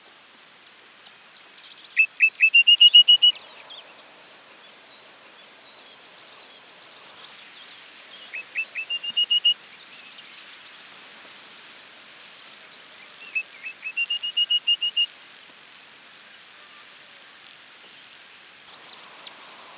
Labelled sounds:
African Yellow Warbler (Iduna natalensis)
- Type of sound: song